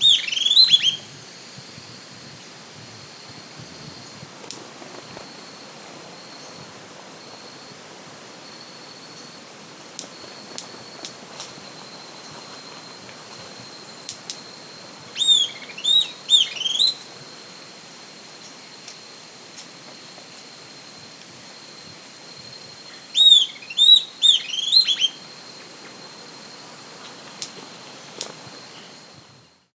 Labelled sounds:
Southern Antpipit (Corythopis delalandi)
- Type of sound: song